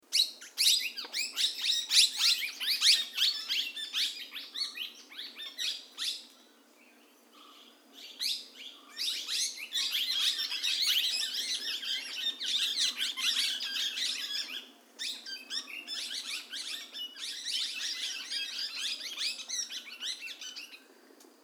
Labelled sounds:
Plum-headed Parakeet (Psittacula cyanocephala)
- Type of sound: call, song
- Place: Aldona, North Goa, Goa, India
- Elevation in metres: 0
- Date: 2012-04-17 17:35